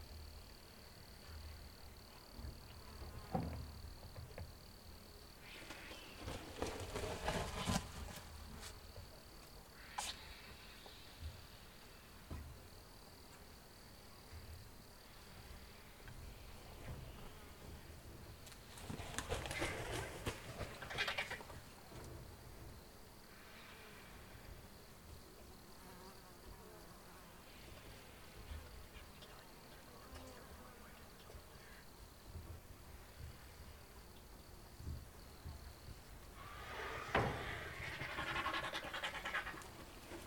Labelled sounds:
Griffon Vulture (Gyps fulvus)
- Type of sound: call